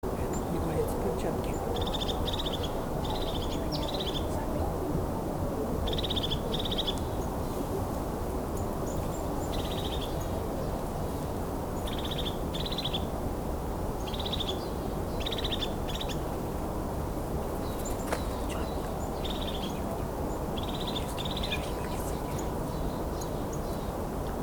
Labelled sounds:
European Crested Tit (Lophophanes cristatus)
- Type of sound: song
- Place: Cheboksary, Zvenigovsky District, Mari El Republic, Russian Federation
- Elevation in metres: 60
- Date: 2014-03-02 13:00